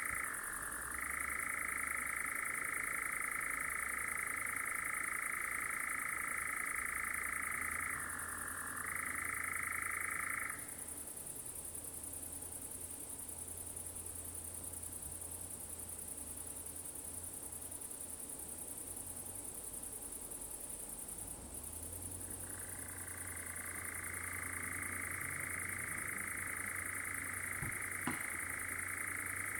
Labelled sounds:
European Nightjar (Caprimulgus europaeus)
- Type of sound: song